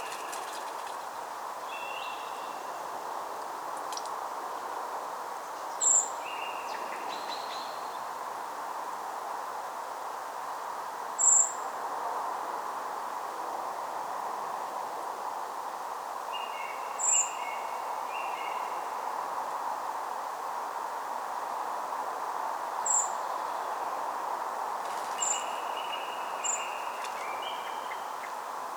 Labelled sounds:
Common Blackbird (Turdus merula)